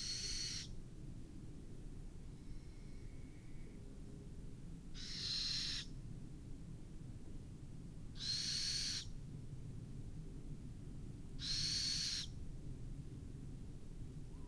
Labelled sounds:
Little Owl (Athene noctua)
- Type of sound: call